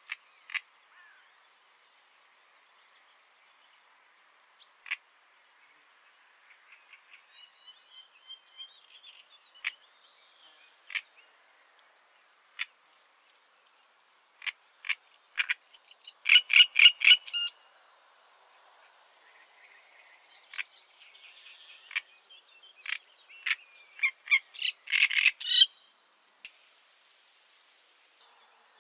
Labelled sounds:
Great Reed Warbler (Acrocephalus arundinaceus)
- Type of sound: song